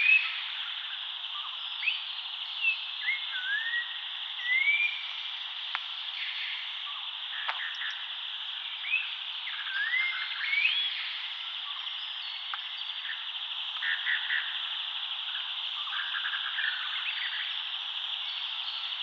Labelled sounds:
Tanzanian Illadopsis (Illadopsis distans)